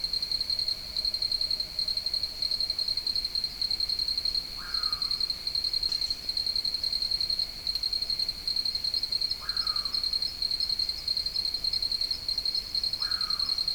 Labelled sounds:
Ocellated Poorwill (Nyctiphrynus ocellatus)
- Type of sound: song